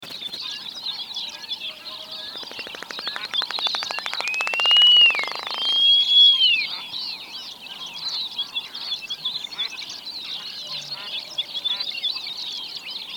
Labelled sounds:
Cape Clapper Lark (Mirafra apiata)
- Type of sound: song
- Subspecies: marjoriae
- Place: Aloe Canyons area, Swellendam Local Municipality, Overberg District Municipality, Western Cape, South Africa
- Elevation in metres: 90
- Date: 2019-11-19 05:02